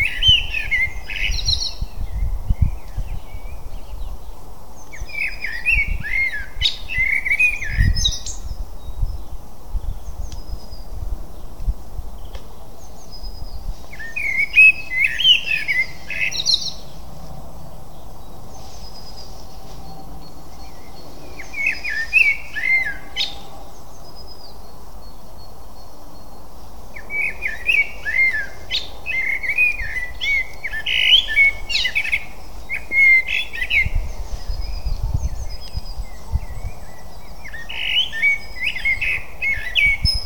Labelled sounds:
Common Blackbird (Turdus merula)
- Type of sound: song